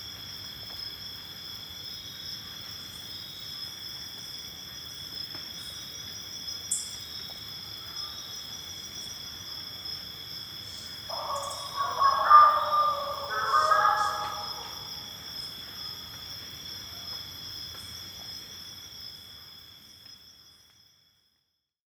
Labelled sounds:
Orange-footed Scrubfowl (Megapodius reinwardt)
- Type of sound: song